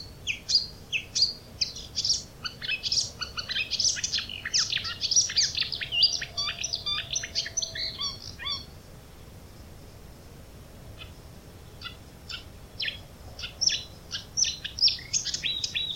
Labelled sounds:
Marsh Warbler (Acrocephalus palustris)
- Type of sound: song